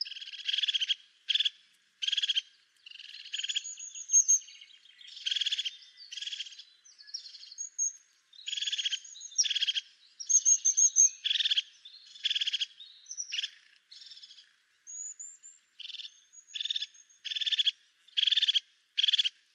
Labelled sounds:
European Crested Tit (Lophophanes cristatus)